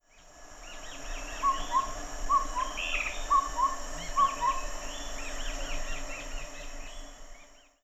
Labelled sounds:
Chestnut-rumped Babbler (Stachyris maculata)
- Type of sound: song
- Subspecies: maculata
- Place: Sarawak; Sri Aman Division, Batang Ai National Park, Lubang Baya field station, Malaysia
- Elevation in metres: 150
- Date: 2017-09-30 07:20
- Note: second growth Field Number: SWK2017 JRS 53